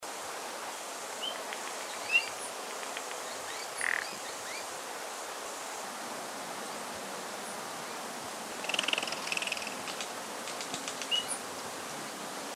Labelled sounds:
Red-crested Cotinga (Ampelion rubrocristatus)
- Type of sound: call, wing sound
- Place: La Siberia, Santa Cruz, Bolivia
- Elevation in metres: 3100
- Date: 2021-02-22 14:40